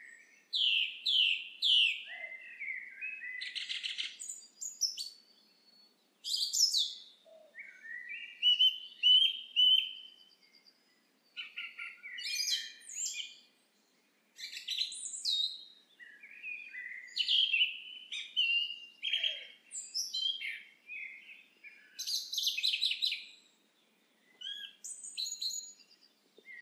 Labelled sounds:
Song Thrush (Turdus philomelos)
- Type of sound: song